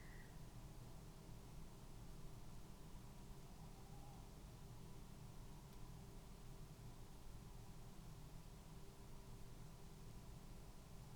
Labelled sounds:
Tawny Owl (Strix aluco)